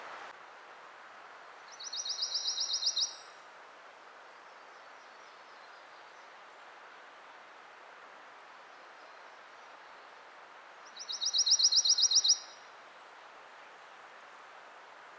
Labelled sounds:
Pine Warbler (Setophaga pinus)
- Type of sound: song
- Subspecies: pinus
- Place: Skidaway Island, Chatham County, GA USA, United States
- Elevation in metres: 4
- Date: 2014-04-20 13:00
- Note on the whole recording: Common permanent resident which sings most of the year except while on the nest. Slight amplification